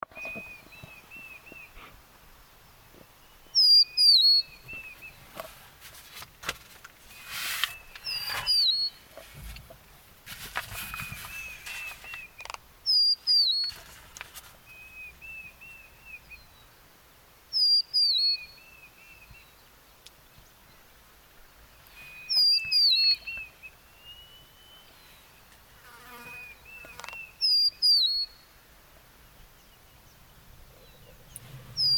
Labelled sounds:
Rufous-naped Lark (Mirafra africana)
- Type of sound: song
- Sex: male
- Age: adult
- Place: Makousdrift, Petrusburg, Free State, South Africa
- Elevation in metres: 1200
- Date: 2019-12-31 09:00